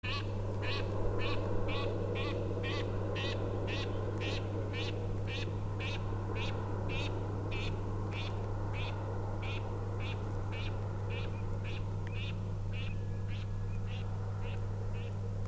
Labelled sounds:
Eurasian Teal (Anas crecca)
- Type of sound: flight call
- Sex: female
- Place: Surgutsky District, Khanty-Mansiyskiy avtonomnyy okrug, Russian Federation
- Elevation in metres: 60
- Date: 2018-05-28 23:30